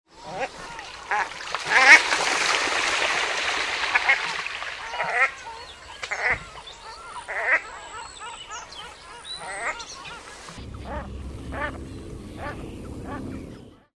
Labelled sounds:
Common Shelduck (Tadorna tadorna)
- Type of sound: flight call
- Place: Cavallino-Treporti (near Lio Piccolo), Città Metropolitana di Venezia, Veneto, Italy
- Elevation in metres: 0
- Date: 2018-06-26 14:37